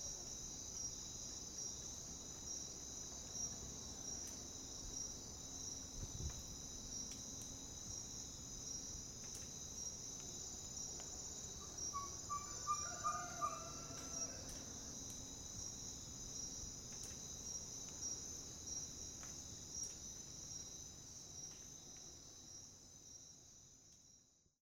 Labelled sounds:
Ferruginous Pygmy Owl (Glaucidium brasilianum)
- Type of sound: song